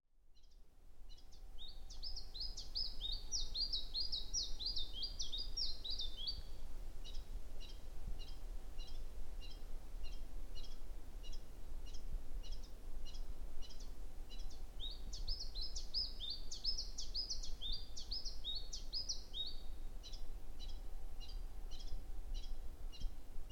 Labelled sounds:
Common Chiffchaff (Phylloscopus collybita)
- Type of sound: song
- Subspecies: tristis
- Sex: male
- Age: adult
- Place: Shchuchinskiy, Burabay District, Akmola Province, Kazakhstan
- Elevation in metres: 400
- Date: 2022-07-10 07:30
- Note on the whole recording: Singing bird with lots of hiccupping calls interspsed with song. In tall dry pine forest near lake